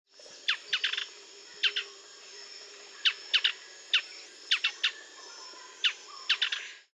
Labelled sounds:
Coraya Wren (Pheugopedius coraya)
- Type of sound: call
- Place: Mozeskreek area, W Suriname, Suriname
- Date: 2014-03-14 08:00